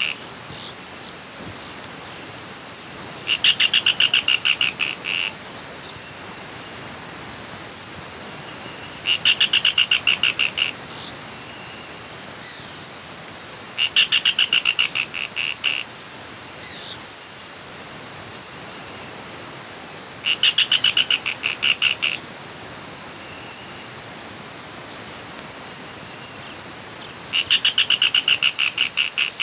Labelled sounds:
White-bellied Spinetail (Mazaria propinqua)
- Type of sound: song